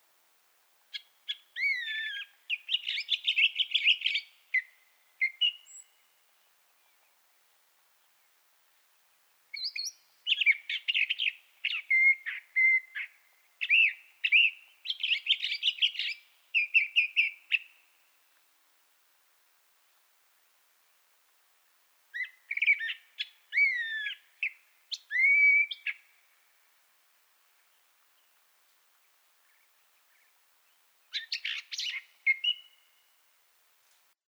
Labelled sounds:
Crissal Thrasher (Toxostoma crissale)
- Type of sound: song